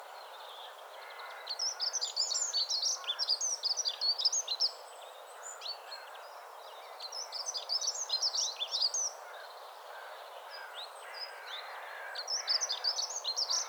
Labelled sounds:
Dunnock (Prunella modularis)
- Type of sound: song
- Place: Main-Kinzig-Kreis (near Maintal), Darmstadt, Hessen, Germany
- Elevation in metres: 150
- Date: 2024-03-03 08:00